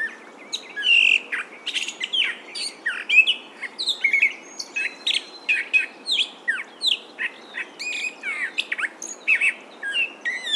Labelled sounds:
Long-billed Thrasher (Toxostoma longirostre)
- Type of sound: song